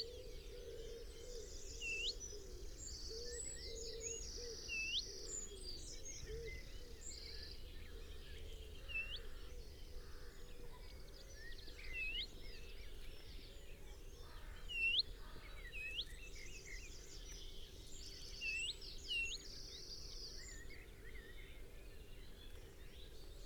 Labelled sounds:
Willow Warbler (Phylloscopus trochilus)
- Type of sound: call